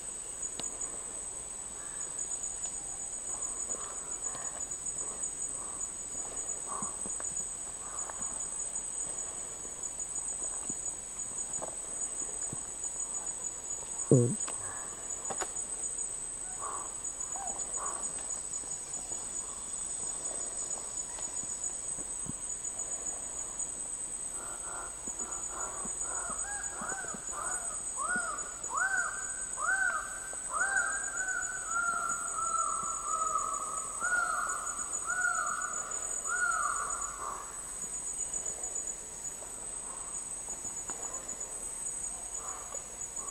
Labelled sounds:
Greater Bird-of-paradise (Paradisaea apoda)
- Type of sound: call